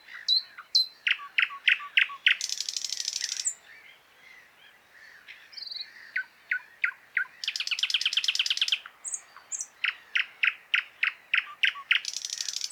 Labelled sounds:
Thrush Nightingale (Luscinia luscinia)
- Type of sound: song